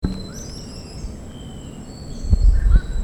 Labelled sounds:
Golden-bellied Gerygone (Gerygone sulphurea)
- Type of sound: song
- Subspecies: sulphurea
- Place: Nusa Dua lagoon, Badung, Bali, Indonesia
- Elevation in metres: 10
- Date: 2013-10-08 18:00
- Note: In mangrove near a pond, just before night